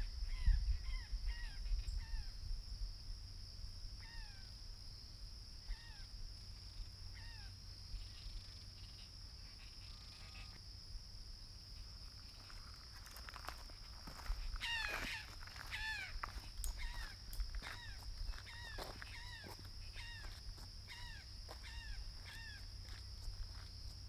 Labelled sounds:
Brown Jay (Psilorhinus morio)